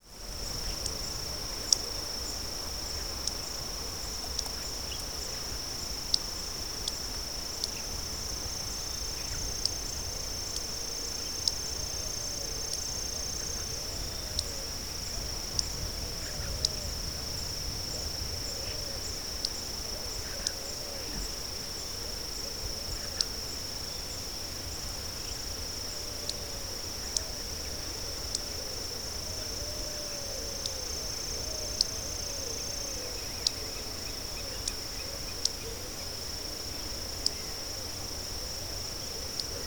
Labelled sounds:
Wedge-tailed Grass Finch (Emberizoides herbicola)
- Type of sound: call
- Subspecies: herbicola
- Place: Unesp de Rio Claro, Rio Claro, São Paulo, Brazil
- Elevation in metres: 650
- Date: 2019-07-23 16:30